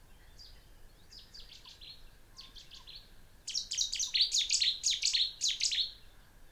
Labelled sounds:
Cetti's Warbler (Cettia cetti)
- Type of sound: song
- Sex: male
- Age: adult
- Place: Port-le-Grand, Somme, Hauts-de-France, France
- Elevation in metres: 10
- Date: 2020-04-08 21:22